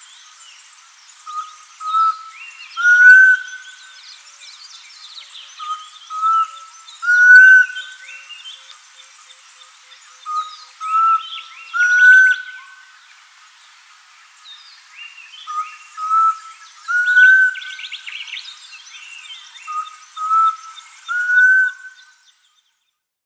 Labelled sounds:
Black Cuckoo (Cuculus clamosus)
- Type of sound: song